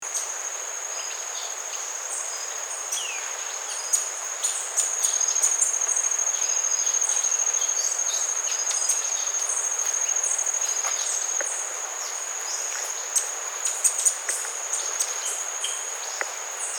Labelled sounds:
Blue-whiskered Tanager (Tangara johannae)
- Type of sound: call
- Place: Rio Silanche, Pedro Vicente Maldonado, Pichincha, Ecuador
- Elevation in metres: 400
- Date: 2008-01-14 10:30
- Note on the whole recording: calls from a pair of birds on the edge of a mixed flock